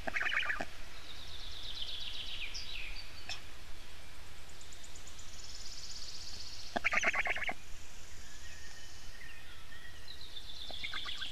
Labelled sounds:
Black Stork (Ciconia nigra)